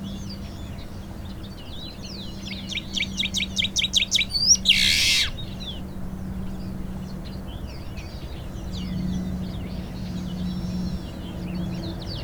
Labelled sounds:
Long-tailed Meadowlark (Leistes loyca)
- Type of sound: song